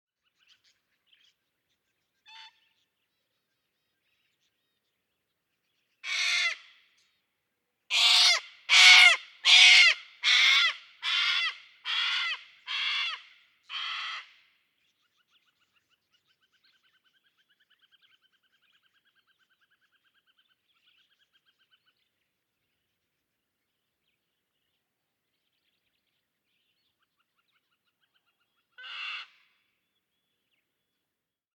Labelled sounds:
Little Corella (Cacatua sanguinea)
- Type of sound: call
- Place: Sturt NP, Olive Downs area, New South Wales, Australia
- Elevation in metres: 190
- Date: 2020-08-27 07:00